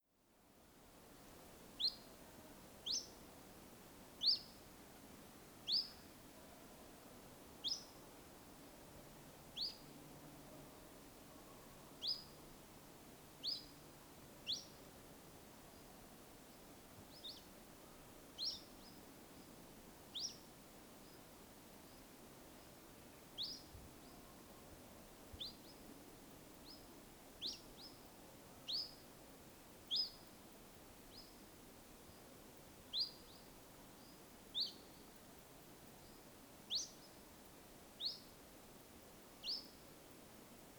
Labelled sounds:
Common Chiffchaff (Phylloscopus collybita)
- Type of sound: call
- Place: Gmina Wyry (near Wyry), Powiat mikołowski, Śląskie, Poland
- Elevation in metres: 280
- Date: 2020-09-02 18:03